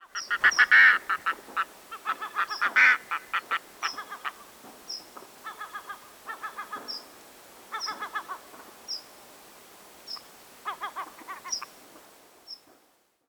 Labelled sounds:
Red-throated Loon (Gavia stellata)
- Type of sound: call
- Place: Iso Tolkansuo, Utajärvi, Pohjois-Pohjanmaa, Finland
- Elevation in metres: 130
- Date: 2021-07-15 06:45
- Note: "Kraar" and "gah-gah" calls